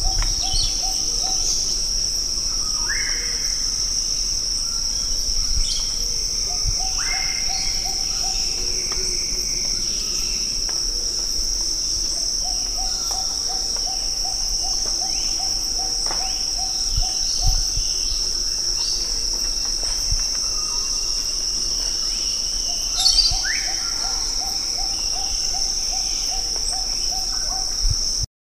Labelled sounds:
Amboyna Cuckoo-Dove (Macropygia amboinensis)
- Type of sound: song